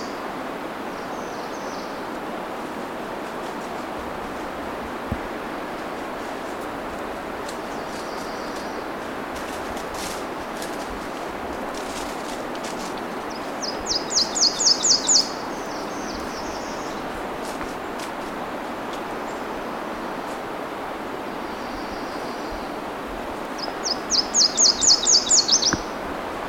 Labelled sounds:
Nashville Warbler (Leiothlypis ruficapilla)
- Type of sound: song